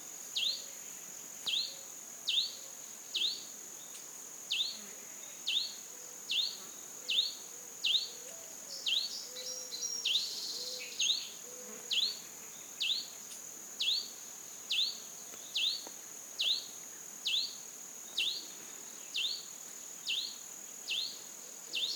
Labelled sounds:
Hutton's Vireo (Vireo huttoni)